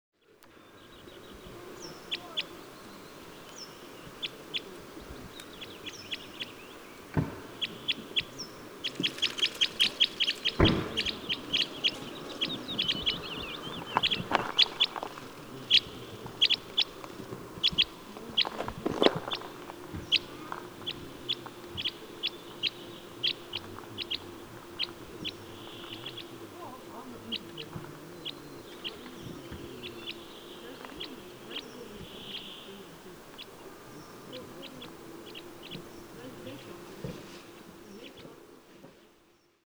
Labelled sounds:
Parrot Crossbill (Loxia pytyopsittacus)
- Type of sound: call, flight call
- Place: Inari, Pohjois-Lappi, Lapland, Finland
- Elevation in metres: 280
- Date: 2004-06-28